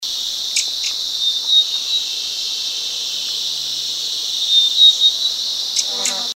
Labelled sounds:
Large Niltava (Niltava grandis)
- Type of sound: call, song
- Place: Zhemgang, Bhutan
- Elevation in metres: 1900
- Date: 2012-11-11 10:00
- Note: A pair of birds here, only one seen close singing to a distant bird. Not sure if the hard call notes are also from this bird. In mixed bamboo and understory cover in deciduous forest next to the road